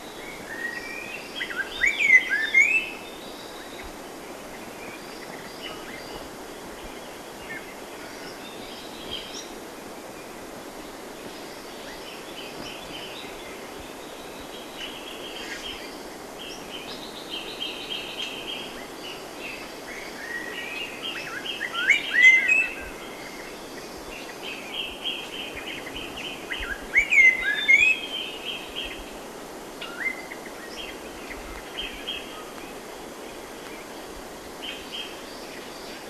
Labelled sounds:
Tanzanian Illadopsis (Illadopsis distans)
- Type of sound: song